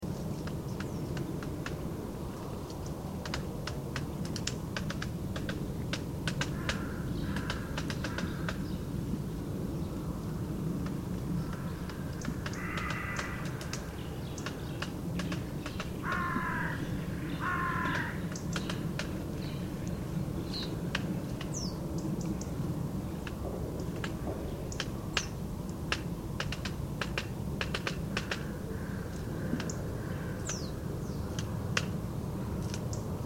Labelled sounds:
Great Spotted Woodpecker (Dendrocopos major)
- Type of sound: drumming
- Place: Joyeux, Ain, Auvergne-Rhône-Alpes, France
- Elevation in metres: 280
- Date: 2018-12-15 10:00